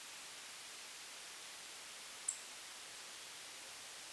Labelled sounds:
Song Thrush (Turdus philomelos)
- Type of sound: nocturnal flight call
- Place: Bielefeld, Sieben Hügel (near Bielefeld), Detmold, Nordrhein-Westfalen, Germany
- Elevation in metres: 140
- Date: 2021-07-12 04:17
- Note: Nocmig Audiomoth v1.1.0